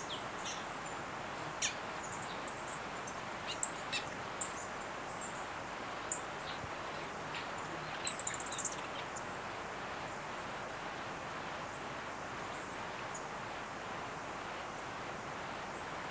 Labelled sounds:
White-browed Hemispingus (Kleinothraupis auricularis)
- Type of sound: call